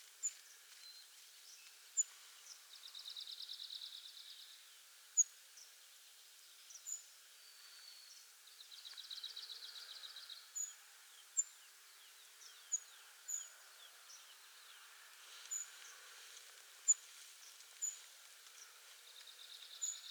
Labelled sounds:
Olive-backed Pipit (Anthus hodgsoni)
- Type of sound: alarm call